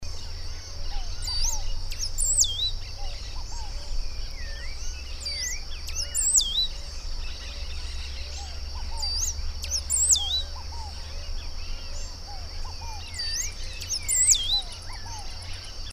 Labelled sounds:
Pampa Finch (Embernagra platensis)
- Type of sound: song
- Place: Serra da Torre, Cláudio, Minas Gerais, Brazil
- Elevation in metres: 1100
- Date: 2013-12-25 08:30